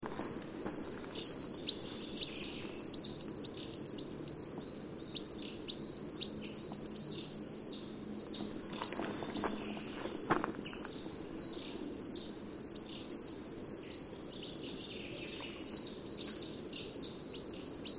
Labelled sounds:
Coal Tit (Periparus ater)
- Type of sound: song
- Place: Allevard, Isère, Auvergne-Rhône-Alpes, France
- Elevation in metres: 1100
- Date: 2019-03-23 12:00